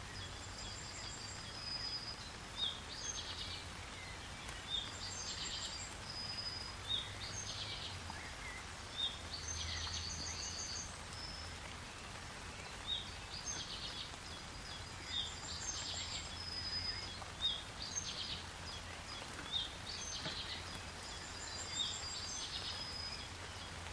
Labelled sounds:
Blyth's Reed Warbler (Acrocephalus dumetorum)
- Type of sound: song